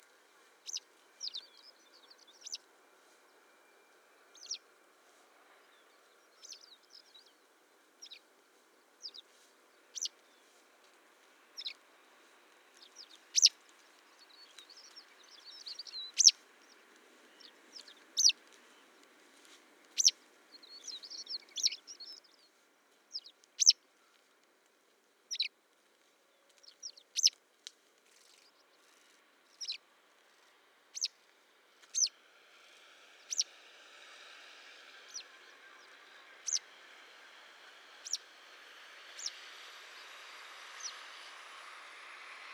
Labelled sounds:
Citrine Wagtail (Motacilla citreola)
- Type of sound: call
- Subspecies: citreola
- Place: Slyudyansky District, Irkutskaya oblast', Russian Federation
- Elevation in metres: 460
- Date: 2019-06-19 06:00